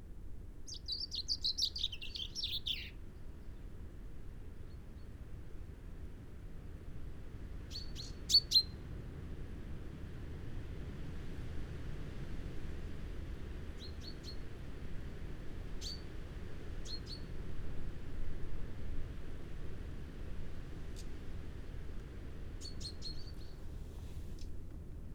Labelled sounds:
Common Chaffinch (Fringilla coelebs)